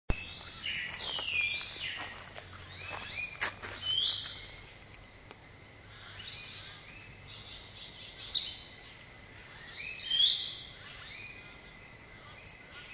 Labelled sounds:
Southern Hill Myna (Gracula indica)
- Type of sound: near its nesting hole
- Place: Kulathupuzha Junction (near Kulathupuzha), Kollam, Kerala, India
- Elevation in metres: 130
- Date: 2014-09-11 17:00
- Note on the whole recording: This was heard near its nesting hole on a tree